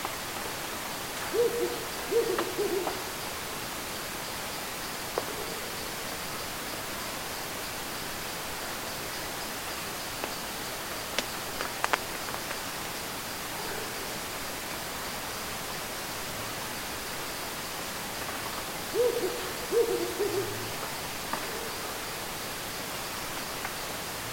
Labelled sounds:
African Wood Owl (Strix woodfordii)
- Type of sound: call